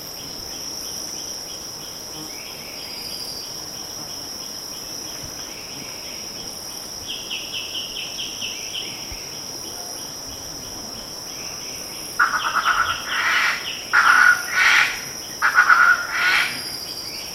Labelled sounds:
Handsome Spurfowl (Pternistis nobilis)
- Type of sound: call